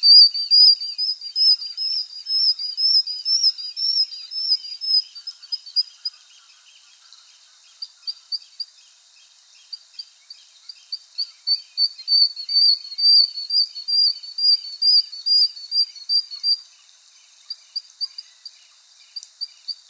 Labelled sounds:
Black Guillemot (Cepphus grylle)